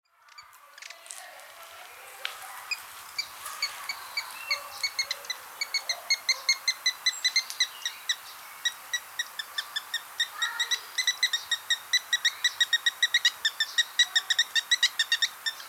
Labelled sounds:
Des Murs's Wiretail (Sylviorthorhynchus desmurii)
- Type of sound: alarm call
- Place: Valle Alegre, Puchuncaví, Valparaiso, Región de Valparaíso, Chile
- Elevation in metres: 60
- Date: 2015-09-19 19:30
- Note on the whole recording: Edición: fade (in-out); filtro gráfico gradual bajo 1kHz, y sobre 12kHz